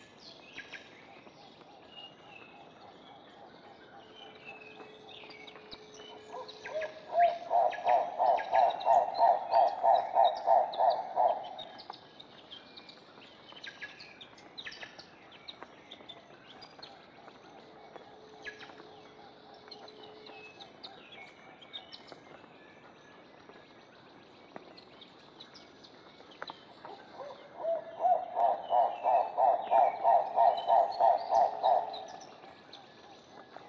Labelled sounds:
Livingstone's Turaco (Tauraco livingstonii)
- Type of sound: song